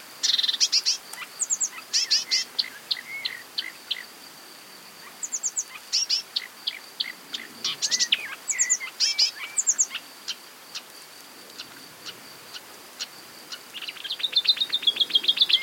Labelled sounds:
Marsh Warbler (Acrocephalus palustris)
- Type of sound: song